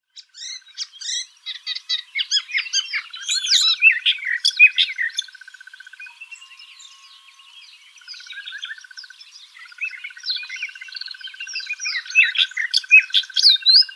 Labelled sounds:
Icterine Warbler (Hippolais icterina)
- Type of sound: song
- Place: City of Matlosana (near Klerksdorp), Southern DC, North West, South Africa
- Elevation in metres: 1400
- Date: 2021-02-10 06:30